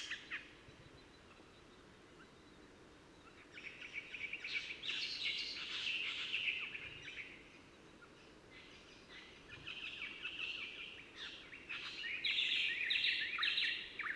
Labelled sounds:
Bronzed Drongo (Dicrurus aeneus)
- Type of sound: song